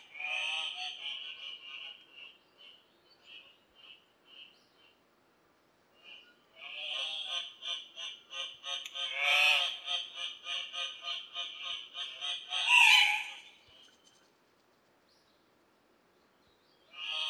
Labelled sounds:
Andean Cock-of-the-rock (Rupicola peruvianus)